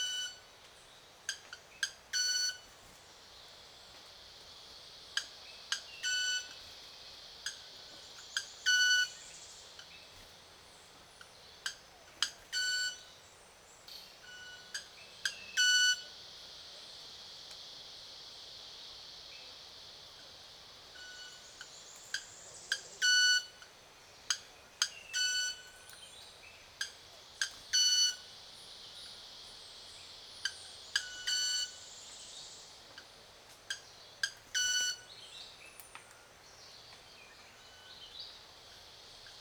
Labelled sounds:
Club-winged Manakin (Machaeropterus deliciosus)
- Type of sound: song